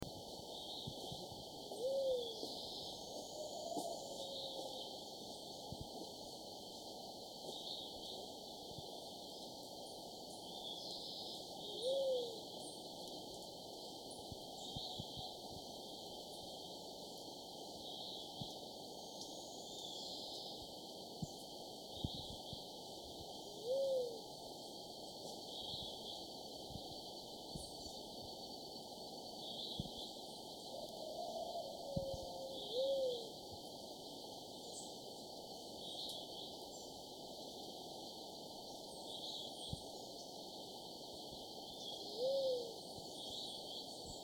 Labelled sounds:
Tolima Dove (Leptotila conoveri)
- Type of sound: Song
- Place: Ibague, Tolima, Colombia
- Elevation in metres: 2000
- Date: 2008-02-17 06:30